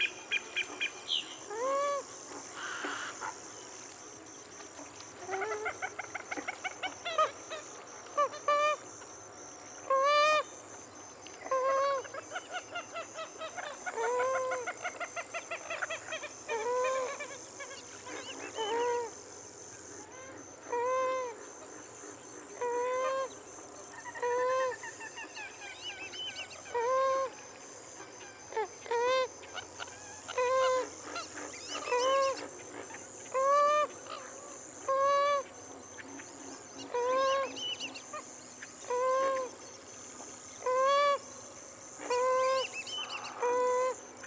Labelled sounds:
Common Gallinule (Gallinula galeata)
- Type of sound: call